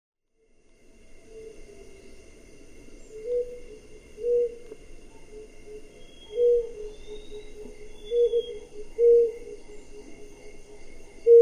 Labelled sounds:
Tambourine Dove (Turtur tympanistria)
- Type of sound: song
- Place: Atewa Range, Sagyimase, Ghana
- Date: 2022-03-11 16:30